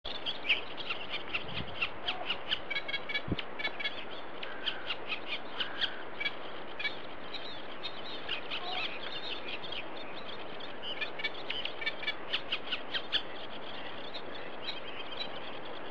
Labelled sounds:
Eurasian Reed Warbler (Acrocephalus scirpaceus)
- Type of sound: song
- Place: Poretskiy Rayon, Chuvashia, Russian Federation
- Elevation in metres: 80
- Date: 2007-06-17 09:30